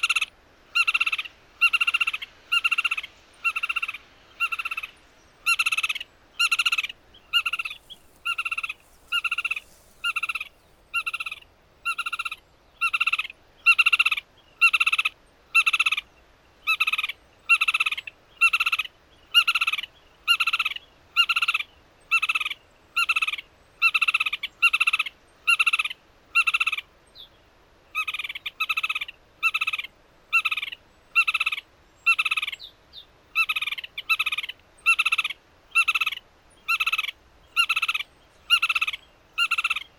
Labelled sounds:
Tschudi's Tapaculo (Scytalopus acutirostris)
- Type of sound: song